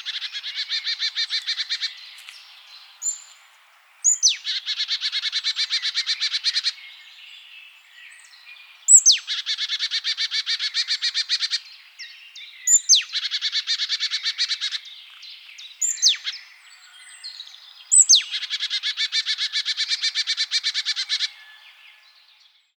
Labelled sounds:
Marsh Tit (Poecile palustris)
- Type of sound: alarm call